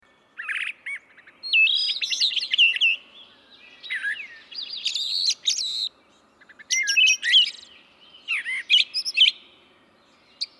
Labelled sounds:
Brown Thrasher (Toxostoma rufum)
- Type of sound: call, imitation, song, mimicry/imitation
- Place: Hudson (near Nashua), Hillsborough County, New Hampshire, United States
- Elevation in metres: 70
- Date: 2020-05-21 08:30